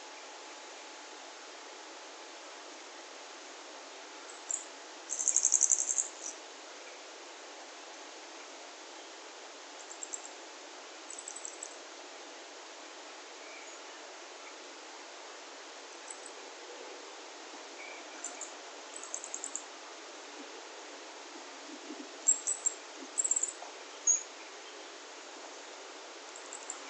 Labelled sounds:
Yellow-faced Grassquit (Tiaris olivaceus)
- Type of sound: song